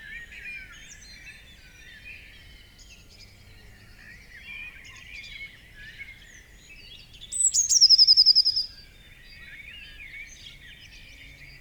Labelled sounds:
Eurasian Blue Tit (Cyanistes caeruleus)
- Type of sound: call